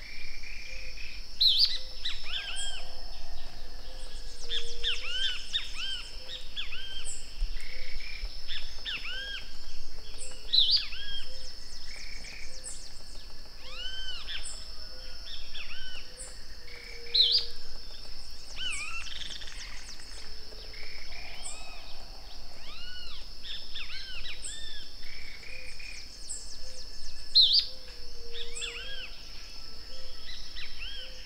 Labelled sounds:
Greenish Elaenia (Myiopagis viridicata)
- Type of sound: song